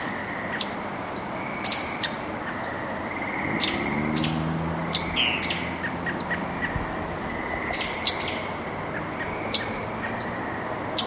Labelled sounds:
Scarlet Tanager (Piranga olivacea)
- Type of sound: call